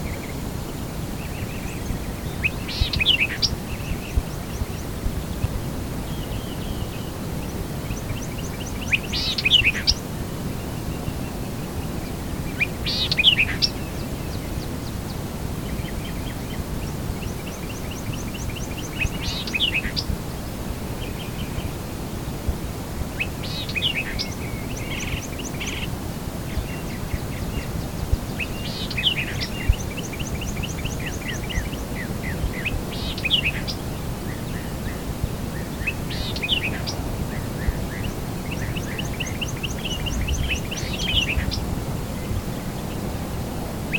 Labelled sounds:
White-eyed Vireo (Vireo griseus)
- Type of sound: song